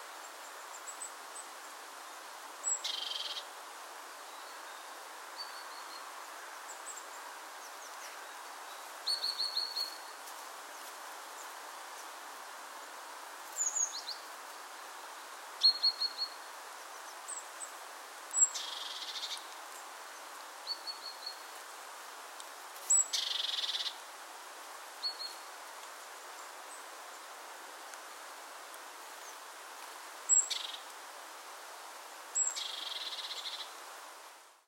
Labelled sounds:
Great Tit (Parus major)
- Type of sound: call